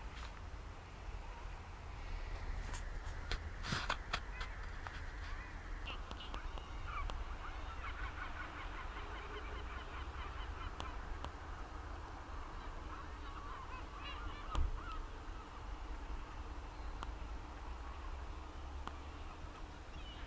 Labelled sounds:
Caspian Gull (Larus cachinnans)